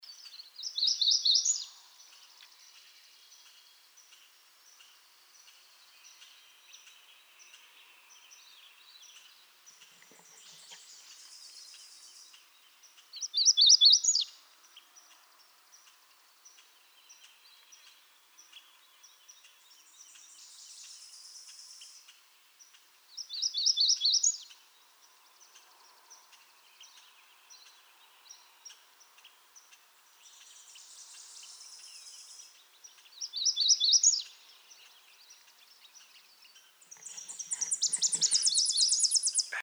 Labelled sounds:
Magnolia Warbler (Setophaga magnolia)
- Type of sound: song
- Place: Pipeline Mainline Road, Fort Nelson, British Columbia, Canada
- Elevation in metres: 300
- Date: 2014-06-17 07:43